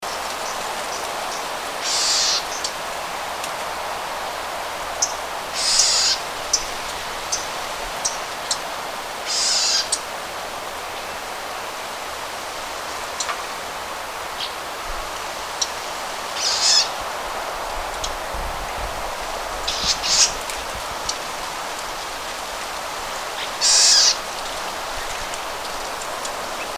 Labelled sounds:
Spotted Wren (Campylorhynchus gularis)
- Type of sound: call
- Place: lower NE slope Volcan de Fuego, Jalisco, Mexico
- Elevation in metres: 1800
- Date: 2015-04-06 16:05